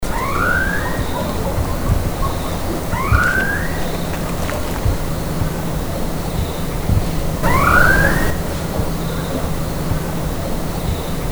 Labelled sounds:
Hodgson's Frogmouth (Batrachostomus hodgsoni)
- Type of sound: call
- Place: Lingmethang, Mongar, Bhutan
- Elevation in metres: 1800
- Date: 2020-04-22 17:30